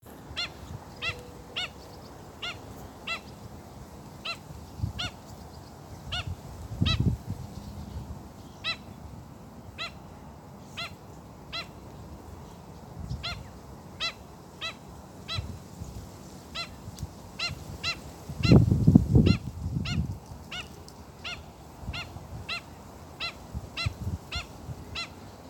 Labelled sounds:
Pied Stilt (Himantopus leucocephalus)
- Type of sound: alarm call
- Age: adult
- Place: Nudgee Beach, Brisbane City, Queensland, Australia
- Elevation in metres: 0
- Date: 2020-11-23 10:45